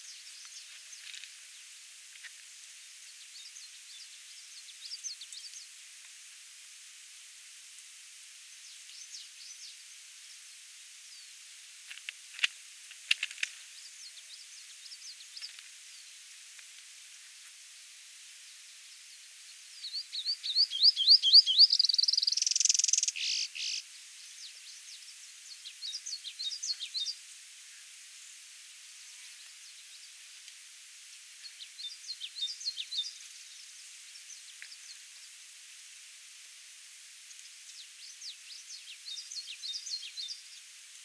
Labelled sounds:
Cinnamon-rumped Seedeater (Sporophila torqueola)
- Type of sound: song